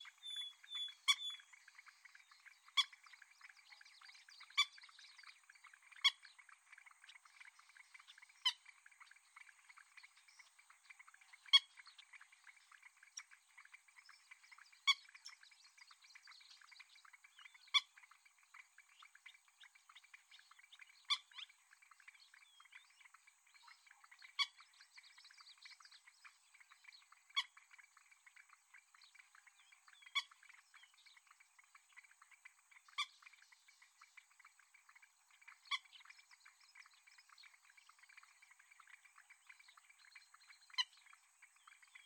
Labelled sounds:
Common Gallinule (Gallinula galeata)
- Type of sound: call
- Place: Privanzas Los Mochis Ahome, Sinaloa, Mexico
- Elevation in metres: 10
- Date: 2020-06-20 07:30